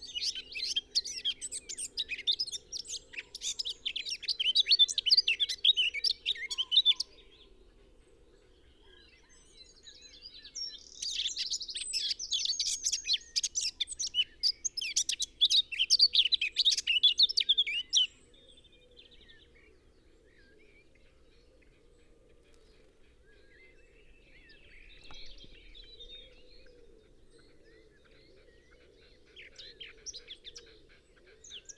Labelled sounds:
Eurasian Blackcap (Sylvia atricapilla)
- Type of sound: song